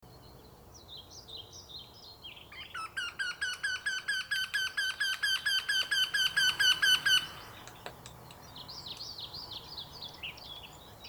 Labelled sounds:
Eurasian Wryneck (Jynx torquilla)
- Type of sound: call
- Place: Furnes, Hosbjor, county of Hedmark, Norway
- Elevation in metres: 420
- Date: 2013-05-18 12:30
- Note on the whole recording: No modification - intervals are authentic